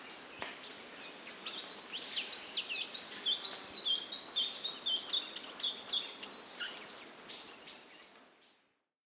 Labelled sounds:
Blue-grey Tanager (Thraupis episcopus)
- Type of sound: song
- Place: Reserva Natural Palmarí, Rio Javarí, AM, Brazil
- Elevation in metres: 80
- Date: 2018-09-09 09:00